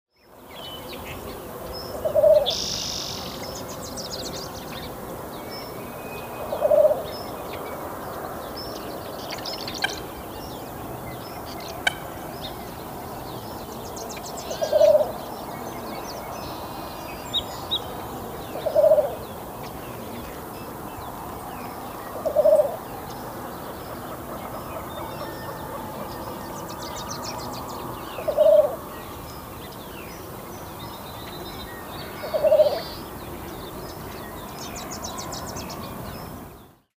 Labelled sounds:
Least Bittern (Ixobrychus exilis)
- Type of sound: song
- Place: Otay Lakes, San Diego Co., California, United States
- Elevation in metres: 140
- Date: 2015-04-26 06:43
- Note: in bullrush marsh